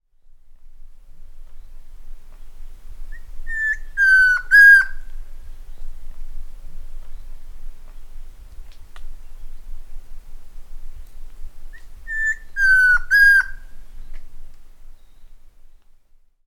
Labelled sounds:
Chestnut-crowned Antpitta (Grallaria ruficapilla)
- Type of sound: song
- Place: Alto de Ventanas, Colombia
- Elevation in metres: 2600